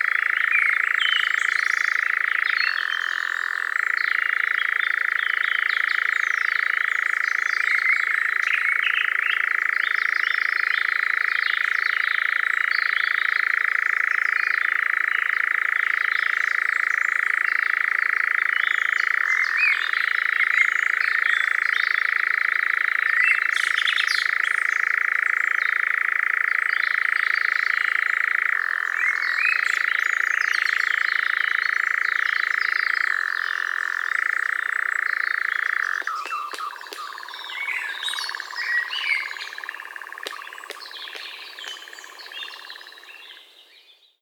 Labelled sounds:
European Nightjar (Caprimulgus europaeus)
- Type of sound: song